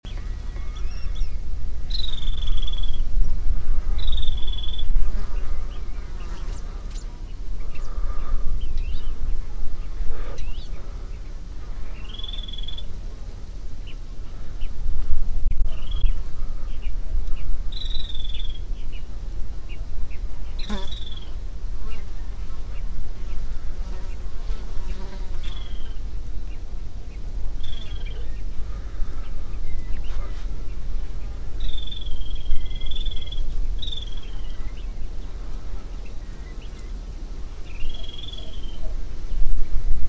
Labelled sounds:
Fulvous Babbler (Argya fulva)
- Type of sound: call
- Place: Oued Jenna, Aousserd road, Morocco
- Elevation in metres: 280
- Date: 2017-03-11 08:30